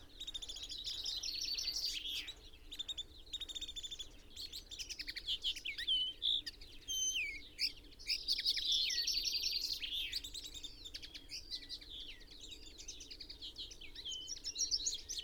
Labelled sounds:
Willow Warbler (Phylloscopus trochilus)
- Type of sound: song